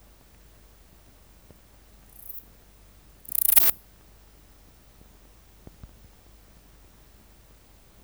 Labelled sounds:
Asturian Saddle Bush-cricket (Lluciapomaresius asturiensis)
- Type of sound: calling song
- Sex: male
- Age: adult
- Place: D. Vila Real, S. de Alvao, Mondim de Basto, Portugal
- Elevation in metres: 700
- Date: 1993-09-13
- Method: studio recording
- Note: Filename: uras9316_125.wav; light: position-detection lamp; tape no.: R93-3; freisitzend; Mikroentfernung 5 cm